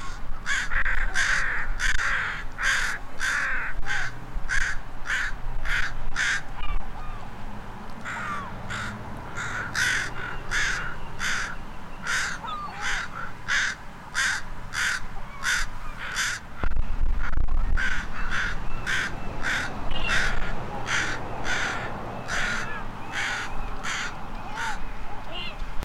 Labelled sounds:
American Crow (Corvus brachyrhynchos)
- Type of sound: call